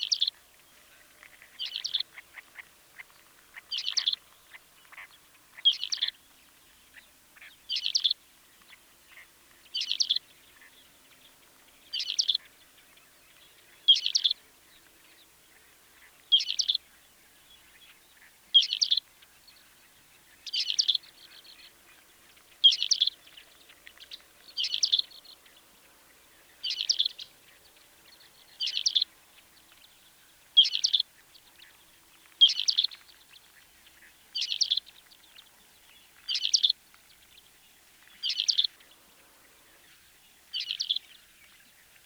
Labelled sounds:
Chestnut-backed Sparrow-Lark (Eremopterix leucotis)
- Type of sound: song